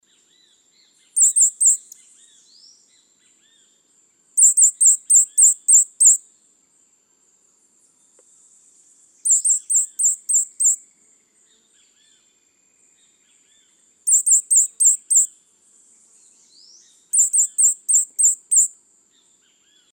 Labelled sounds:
White-chinned Sapphire (Chlorestes cyanus)
- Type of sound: song
- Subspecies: cyanus
- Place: RPPN Estação Veracel, Porto Seguro, Bahia, Brazil
- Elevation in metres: 80
- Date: 2001-11-06 08:03
- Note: Coastal white sand forest. Male, perched on a bare twig 5-6 m above the ground